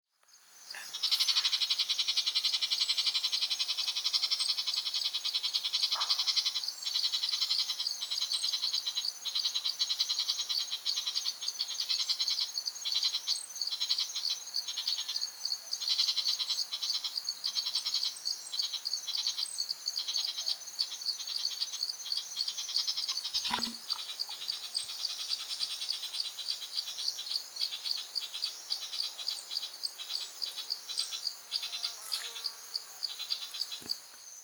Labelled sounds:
Burmese Shrike (Lanius collurioides)
- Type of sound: alarm call
- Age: adult
- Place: Vang Nam Phueng, Vientiane Prefecture, Laos
- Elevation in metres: 220
- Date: 2021-10-17 07:30